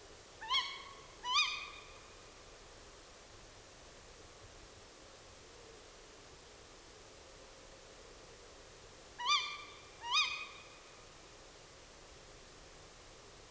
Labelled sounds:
Tawny Owl (Strix aluco)
- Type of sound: duet